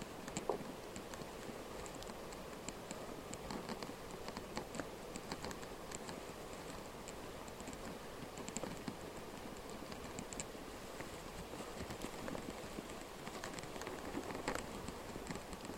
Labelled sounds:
Blakiston's Fish Owl (Bubo blakistoni)
- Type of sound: call